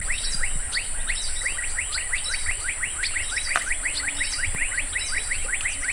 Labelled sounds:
African Blue Flycatcher (Elminia longicauda)
- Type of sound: alarm call, call
- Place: West Gonja, Northern Region, Ghana
- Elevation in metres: 160
- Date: 2016-11-19 17:00